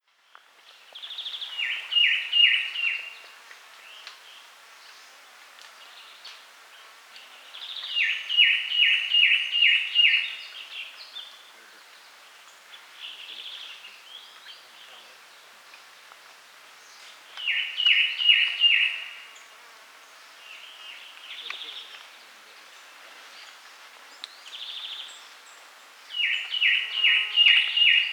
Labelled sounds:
Himalayan Cutia (Cutia nipalensis)
- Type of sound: song
- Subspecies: melanchima
- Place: Doi Lang West Slope, Doi Pha Hom Pok National Park, Fang, Chiang Mai, Thailand
- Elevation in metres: 1700
- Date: 2020-12-18 13:18